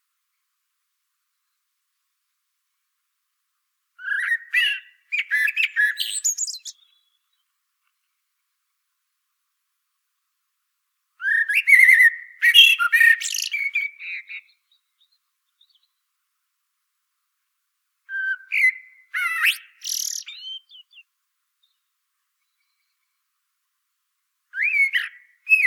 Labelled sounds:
Common Blackbird (Turdus merula)
- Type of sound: song